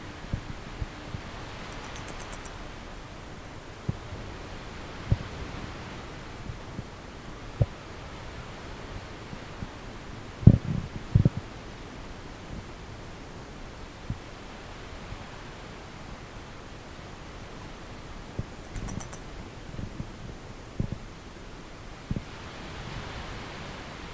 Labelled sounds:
Blackpoll Warbler (Setophaga striata)
- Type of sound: song
- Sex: male
- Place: Seal Island, Yarmouth County, Nova Scotia, Canada
- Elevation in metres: 10
- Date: 2016-06-05 09:10
- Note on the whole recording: Recorded on Seal Island. Unbanded male #19. Zoom H2n